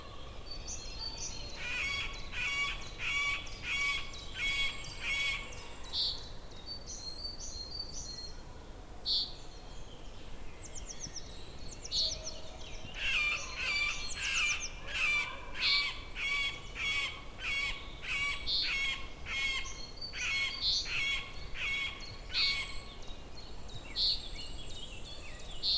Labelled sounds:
Middle Spotted Woodpecker (Dendrocoptes medius)
- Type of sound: song
- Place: Arrondissement de Poitiers (near Quinçay), Vienne, Nouvelle-Aquitaine, France
- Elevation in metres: 140
- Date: 2021-04-18 17:00